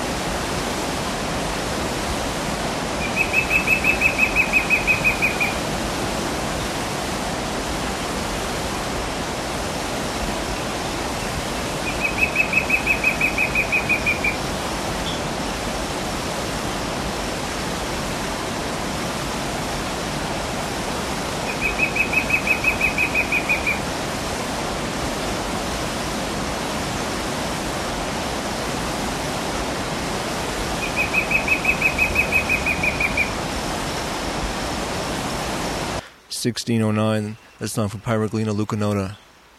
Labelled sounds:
Western Fire-eye (Pyriglena maura)
- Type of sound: song